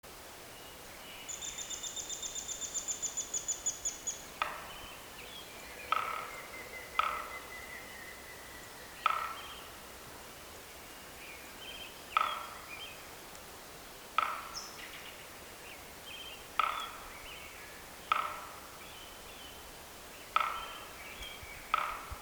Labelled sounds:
Japanese Pygmy Woodpecker (Yungipicus kizuki)
- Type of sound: drumming, song
- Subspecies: permutatus
- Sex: male
- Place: Mikhaylovskiy rayon, Primorskiy kray, Russian Federation
- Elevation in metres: 260
- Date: 2015-04-27 09:00